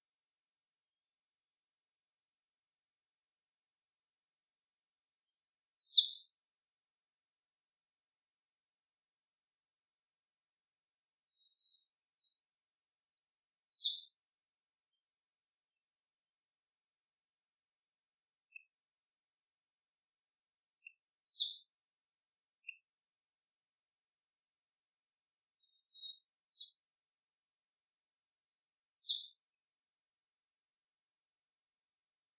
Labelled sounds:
Townsend's Warbler (Setophaga townsendi)
- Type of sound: song